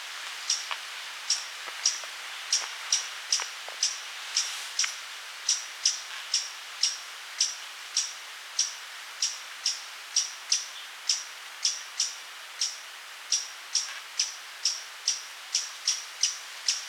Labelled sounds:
Plain Flowerpecker (Dicaeum minullum)
- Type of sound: alarm call